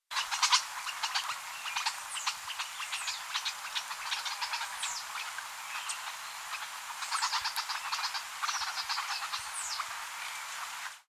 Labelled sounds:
Rufous-fronted Thornbird (Phacellodomus rufifrons)
- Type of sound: call
- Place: Morro de Calzada, San Martín, Peru
- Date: 2008-01-01 11:40
- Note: ID certainty 100%. (Archiv. tape 524 side A track 127 seq. A)